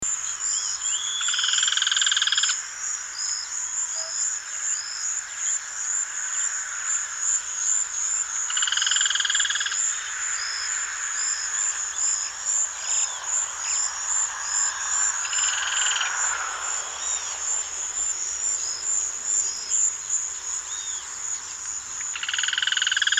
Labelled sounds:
Yellow-chinned Spinetail (Certhiaxis cinnamomeus)
- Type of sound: song
- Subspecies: cinnamomeus
- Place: Pluto St, Paramaribo, Suriname
- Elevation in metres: 0
- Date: 2019-07-25 06:32